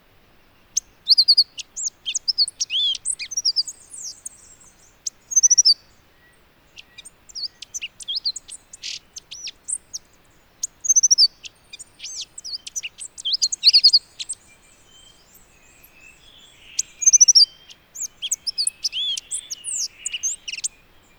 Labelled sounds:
Red-hooded Tanager (Piranga rubriceps)
- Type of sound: song